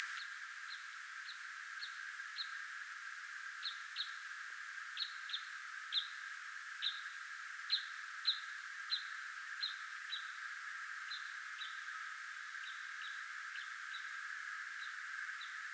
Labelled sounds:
Red Crossbill (Loxia curvirostra)
- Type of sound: flight call
- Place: Siebentischwald, Augsburg, Bavarian Swabia, Bavaria(katta 1), Germany
- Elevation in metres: 500
- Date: 2016-02-12 10:00